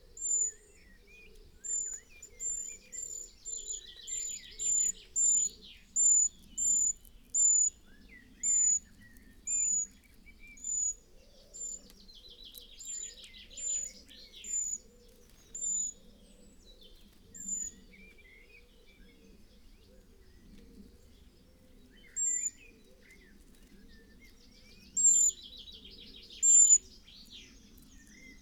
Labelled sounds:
Eurasian Treecreeper (Certhia familiaris)
- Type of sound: call